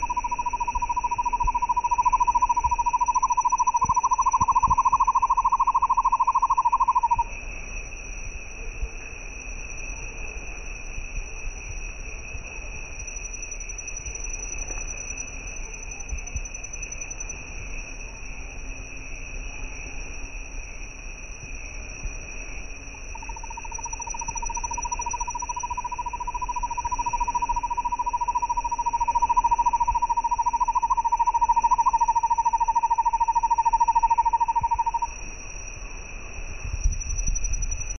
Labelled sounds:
Black-capped Screech Owl (Megascops atricapilla)
- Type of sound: song